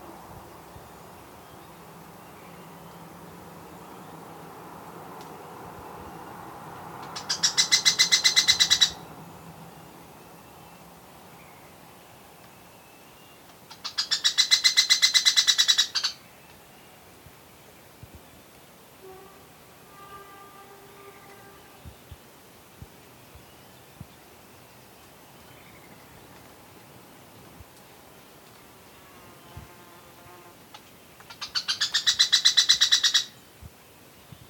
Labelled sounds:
Lineated Foliage-gleaner (Syndactyla subalaris)
- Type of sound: call
- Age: adult
- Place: ECOAN Lodge, Abra Patricia, San Martin, Peru
- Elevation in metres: 2000
- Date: 2013-08-04 12:00